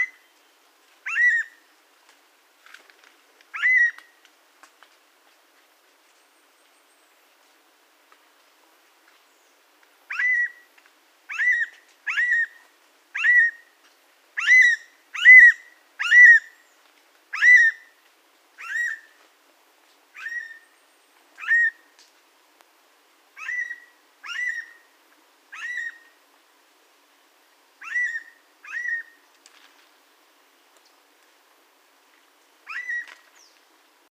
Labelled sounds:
Subtropical Cacique (Cacicus uropygialis)
- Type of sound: call